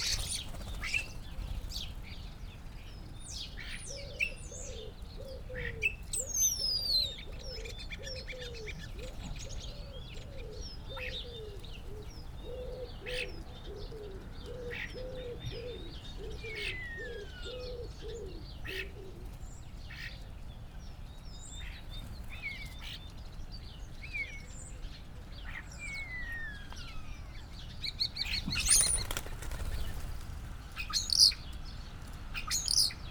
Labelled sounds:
Common Starling (Sturnus vulgaris)